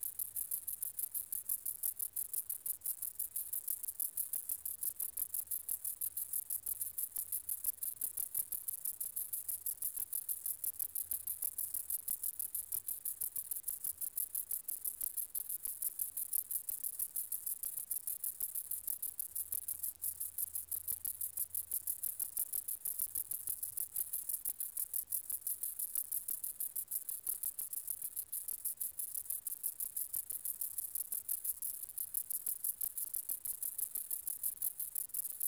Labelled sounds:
Stripe-winged Grasshopper (Stenobothrus lineatus)
- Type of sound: courtship song